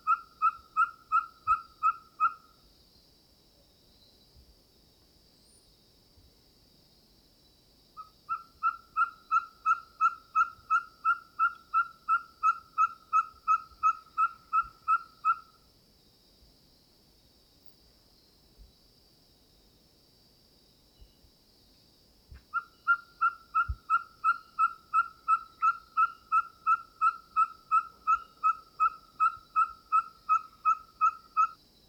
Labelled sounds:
Ferruginous Pygmy Owl (Glaucidium brasilianum)
- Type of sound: song